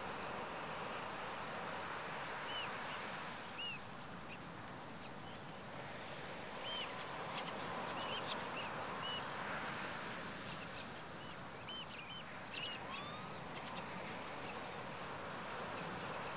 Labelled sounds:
Northern Lapwing (Vanellus vanellus)
- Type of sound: nocturnal flight call